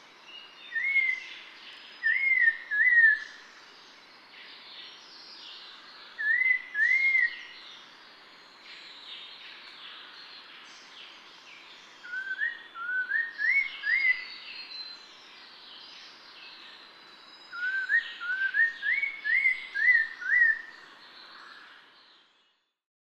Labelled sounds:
Chestnut-hooded Laughingthrush (Pterorhinus treacheri)